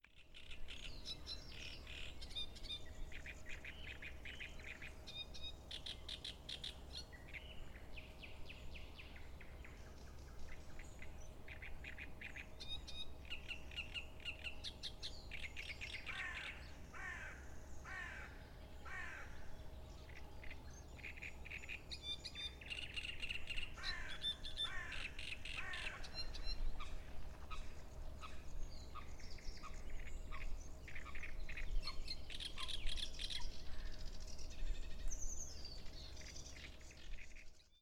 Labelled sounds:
Great Reed Warbler (Acrocephalus arundinaceus)
- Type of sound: song
- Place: Viikki-Vanhankaupunginlahti, Helsinki, Uusimaa, Finland
- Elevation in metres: 0
- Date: 2019-06-16 06:45